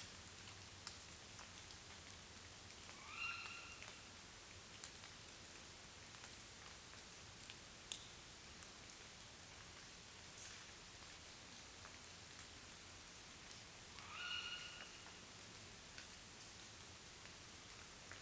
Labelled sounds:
Tawny Owl (Strix aluco)